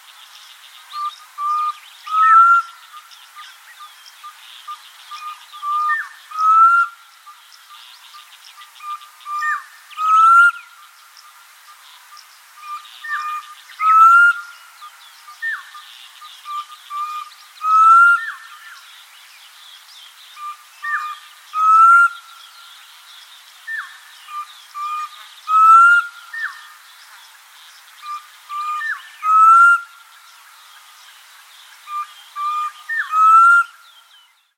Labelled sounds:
Black Cuckoo (Cuculus clamosus)
- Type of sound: song